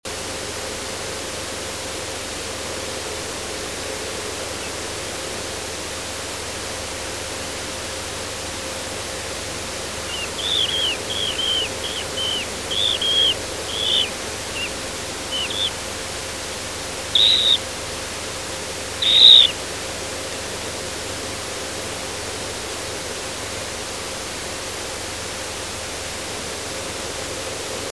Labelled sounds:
Dunlin (Calidris alpina)
- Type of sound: call, flight call, nocturnal flight call
- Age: adult
- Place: Great Britain (near Dulnain Bridge), Highland Council, Scotland, United Kingdom
- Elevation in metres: 220
- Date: 2020-05-20 01:51
- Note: Flight calls recorded during nocmig session